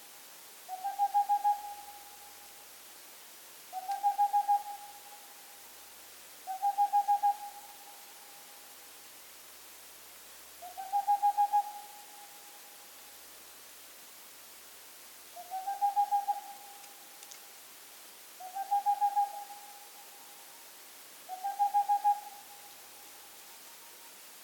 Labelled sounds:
Boreal Owl (Aegolius funereus)
- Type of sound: song